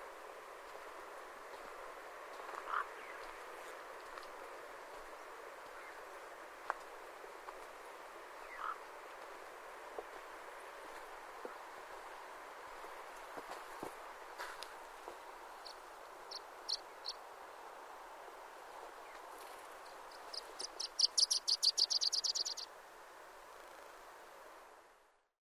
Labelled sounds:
Water Pipit (Anthus spinoletta)
- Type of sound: song